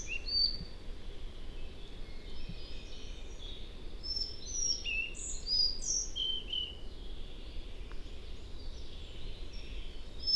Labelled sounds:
Collared Flycatcher (Ficedula albicollis)